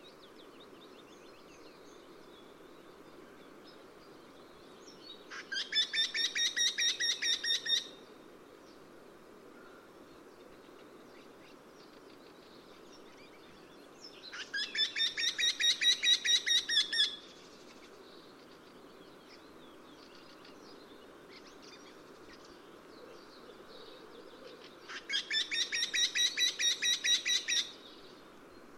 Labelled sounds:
Eurasian Wryneck (Jynx torquilla)
- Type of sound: song